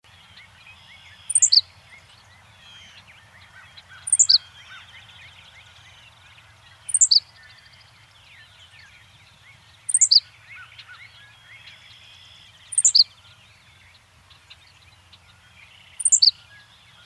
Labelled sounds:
Henslow's Sparrow (Centronyx henslowii)
- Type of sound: song
- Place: Tama (near Burlington), Des Moines, Iowa, United States
- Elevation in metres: 220
- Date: 2019-04-17 07:30
- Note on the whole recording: About 30ft away in tall grass prairie